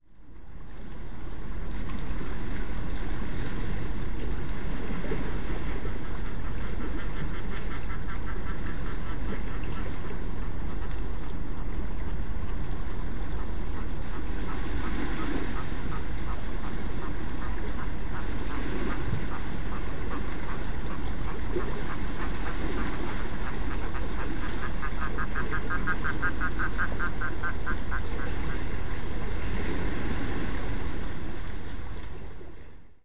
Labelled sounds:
Red-throated Loon (Gavia stellata)
- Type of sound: flight call
- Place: Robertsfors Ö, Robertsfors Municipality, Västerbottens län, Sweden
- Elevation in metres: 0
- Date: 2022-07-25 02:00